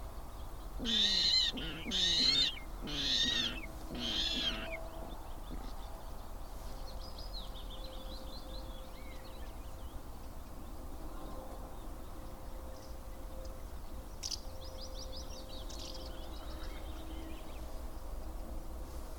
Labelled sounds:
Water Rail (Rallus aquaticus)
- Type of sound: call